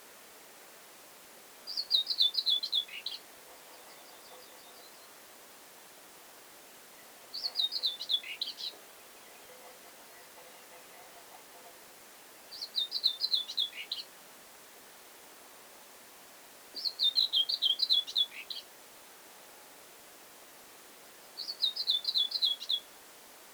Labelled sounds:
Common Whitethroat (Curruca communis)
- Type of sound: song